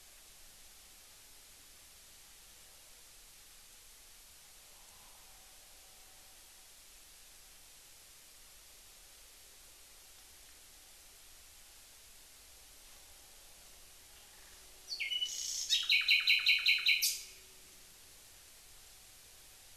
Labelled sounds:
Common Nightingale (Luscinia megarhynchos)
- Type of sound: song